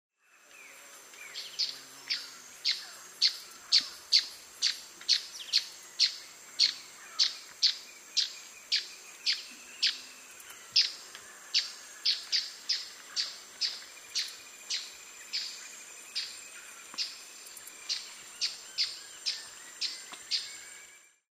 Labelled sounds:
Orinoco Softtail (Thripophaga cherriei)